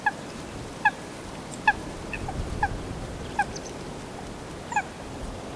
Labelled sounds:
Eurasian Coot (Fulica atra)
- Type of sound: call
- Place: Altura, Castro Marim, Faro, Portugal
- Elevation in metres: 30
- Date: 2019-11-13 16:41